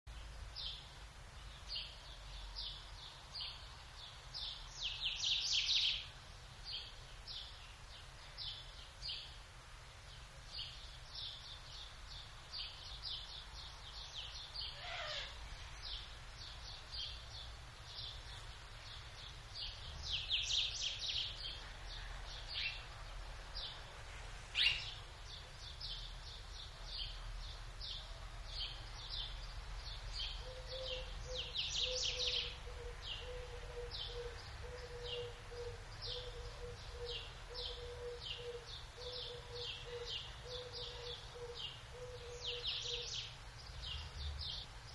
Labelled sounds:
House Bunting (Emberiza sahari)
- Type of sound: call, song
- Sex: male
- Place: oualidia, el jadida, marruecos, Morocco
- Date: 2017-06-21
- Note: Sesión de canto 2 del macho de la pareja que residía en la casa en la que unos amigos y yo nos alojamos unos días. los animales al principio se mostraban desconfiados pero al pasar el tiempo se fueron dejando ver y acercar más